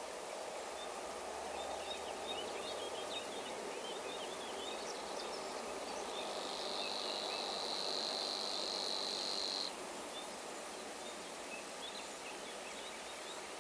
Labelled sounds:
Savi's Warbler (Locustella luscinioides)